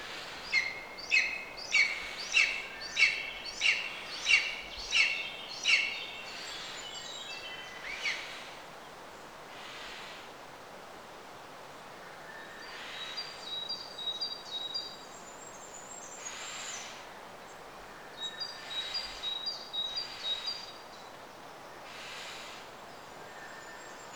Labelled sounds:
Lesser Spotted Eagle (Clanga pomarina)
- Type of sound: call
- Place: Gmina Juchnowiec Kościelny (near Juchnowiec Kościelny), białostocki, podlaskie, Poland
- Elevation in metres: 140
- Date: 2015-05-15 10:30
- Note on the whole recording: Adult from nest. Not the exact location